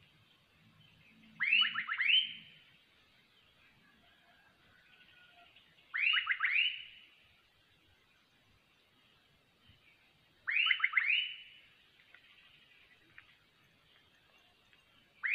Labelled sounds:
Fülleborn's Boubou (Laniarius fuelleborni)
- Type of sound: song